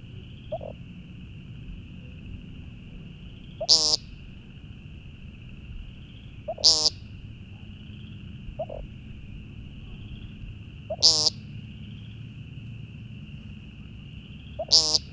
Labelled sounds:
American Woodcock (Scolopax minor)